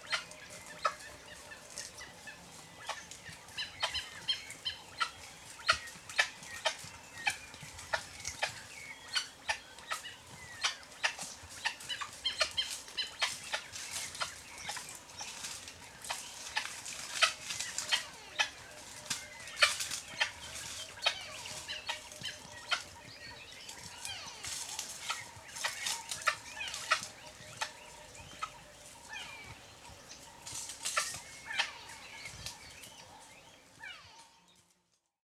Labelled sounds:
Red-necked Spurfowl (Pternistis afer)
- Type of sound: call